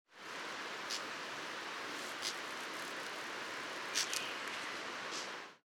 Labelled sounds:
Talamanca Hummingbird (Eugenes spectabilis)
- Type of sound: call
- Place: Cabañas los Quetzales, Panama
- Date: 2015-03-02 15:00